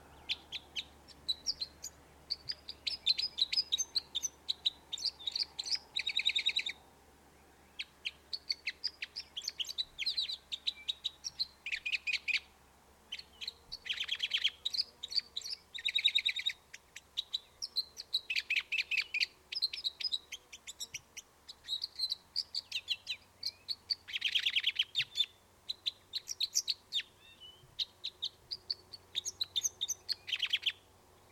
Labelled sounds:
Red Crossbill (Loxia curvirostra)
- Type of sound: song
- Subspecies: poliogyna
- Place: Province de Boulemane, Fès-Meknès, Morocco
- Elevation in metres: 1800
- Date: 2019-09-19 08:50